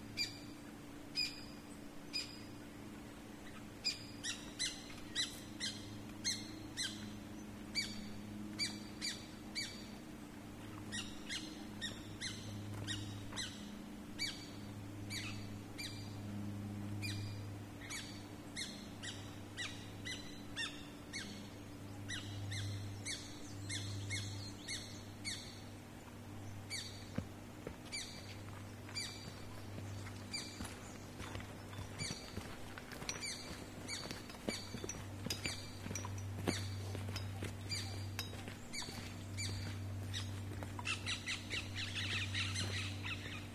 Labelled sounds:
Flame-winged Parakeet (Pyrrhura calliptera)
- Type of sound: begging call, call
- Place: BioAndina Reserve entrance Road, Guasca, Cundinamarca, Colombia
- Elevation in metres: 2800
- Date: 2013-06-14 07:00
- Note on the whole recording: Group of 5 individuals. One with adult-looking plumage was begging for food and actually fed a couple of times